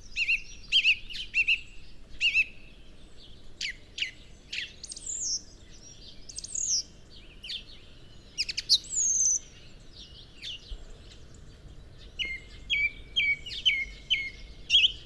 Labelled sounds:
Song Thrush (Turdus philomelos)
- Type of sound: song